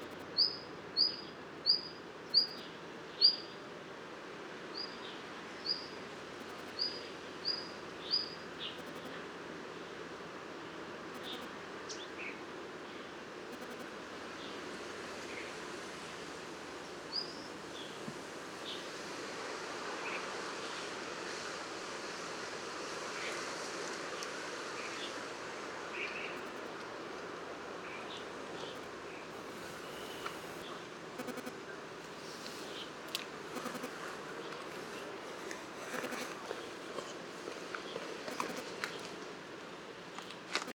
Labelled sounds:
Red-flanked Bluetail (Tarsiger cyanurus)
- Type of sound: call